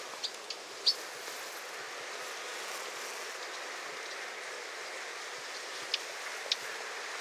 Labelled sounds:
European Pied Flycatcher (Ficedula hypoleuca)
- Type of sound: call
- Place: Ouessant, Finistère, Bretagne, France
- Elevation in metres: 20
- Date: 2020-08-16 09:00